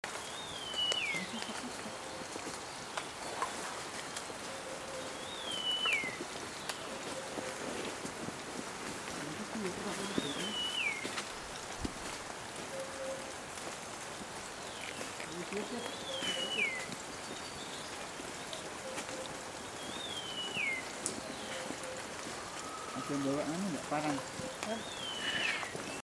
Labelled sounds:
Sunda Bush Warbler (Horornis vulcanius)
- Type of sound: song
- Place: Kaligua, Kabupaten Brebes, Jawa Tengah, Indonesia
- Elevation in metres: 1500
- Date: 2016-11-03 08:00